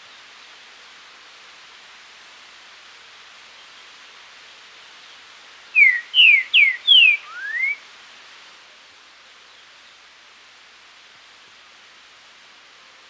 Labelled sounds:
Green-winged Saltator (Saltator similis)
- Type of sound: song